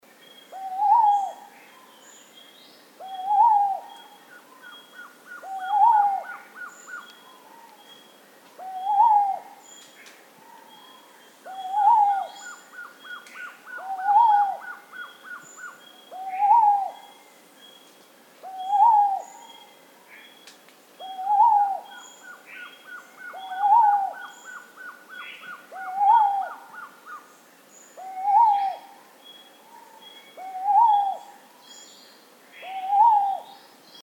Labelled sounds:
Tuxtla Quail-Dove (Zentrygon carrikeri)
- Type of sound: song
- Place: Reserva de la Biosfera de Los Tuxtlas, Veracruz, Mexico
- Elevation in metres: 1160
- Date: 2009-03-19 09:08
- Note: Response to playback. At least two more can be heard in the background